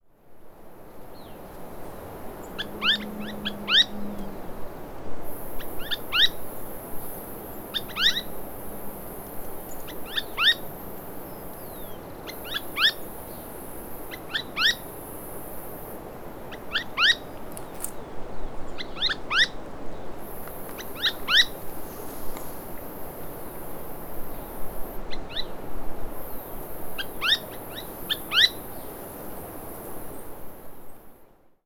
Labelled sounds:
Azara's Spinetail (Synallaxis azarae)
- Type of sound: song
- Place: Reserva San Rafael, Vereda La Aguadita, Fusafasugá, Cundinamarca, Colombia
- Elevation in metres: 2000
- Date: 2015-05-09 13:23
- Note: Two birds singing in low entangled ferns in secondary forest border. Distance: 5 m to mic. ID accurancy: 100%. Habitat: Secondary montane forest. Code: 150509_2397. TASCAM DR 100 MKII with internal mic